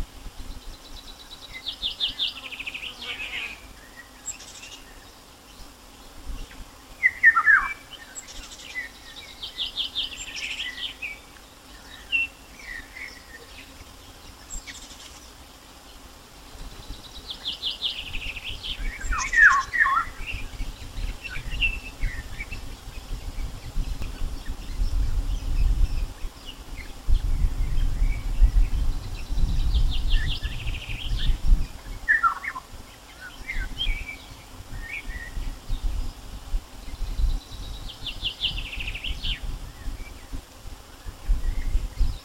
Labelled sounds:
Eurasian Golden Oriole (Oriolus oriolus)
- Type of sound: song